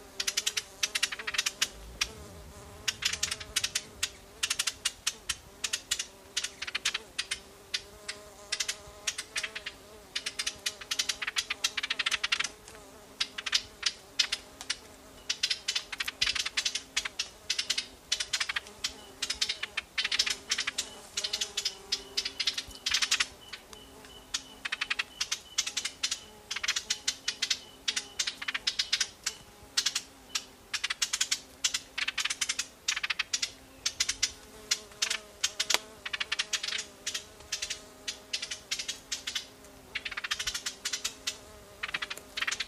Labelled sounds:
Bar-winged Wood Wren (Henicorhina leucoptera)
- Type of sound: alarm call